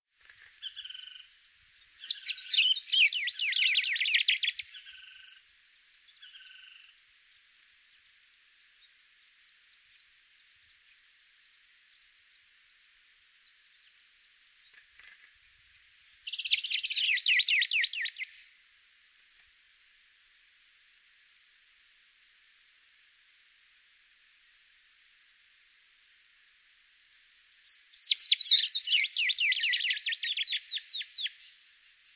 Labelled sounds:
Slaty Brushfinch (Atlapetes schistaceus)
- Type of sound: call
- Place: Bosque Unchog, Huánuco, Peru
- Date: 2008-07-29 07:15
- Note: ID certainty 100%. (Archiv. tape 533 side A track 100 seq. A)